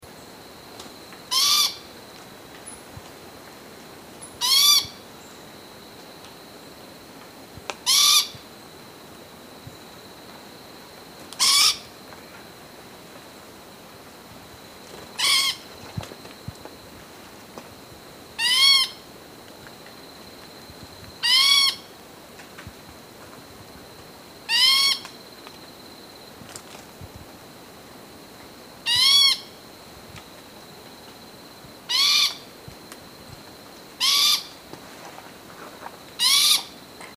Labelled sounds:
Slaty-backed Nightingale-Thrush (Catharus fuscater)
- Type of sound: alarm call
- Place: Paty Trail, Huanuco dept., Peru
- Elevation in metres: 1800
- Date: 2013-10-24 10:30
- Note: bird alarming a few meters from a Rufous-banded Owl